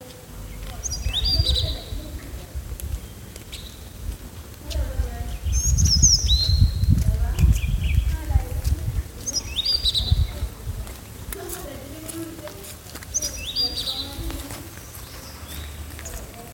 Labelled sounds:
Indian Black-lored Tit (Machlolophus aplonotus)
- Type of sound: call, song
- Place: Vythiry (near Pookode), Wayanad, Kerala, India
- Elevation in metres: 850
- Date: 2019-08-31 16:30
- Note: A bird was singing from amidst coconut fronds. The bird was seen frequently flying up a huge glass (mirror), interact for a while with the reflection, and then fly up to the tree and sing